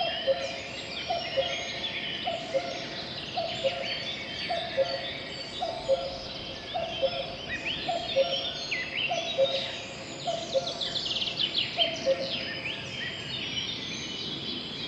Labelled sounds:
Common Cuckoo (Cuculus canorus)